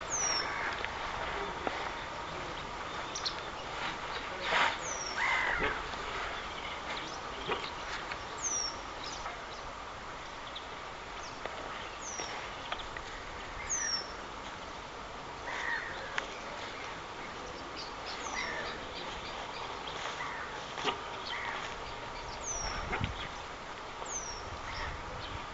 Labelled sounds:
Eurasian Penduline Tit (Remiz pendulinus)
- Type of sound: call
- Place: Alatyr, Russian Federation
- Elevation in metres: 120
- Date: 2012-07-23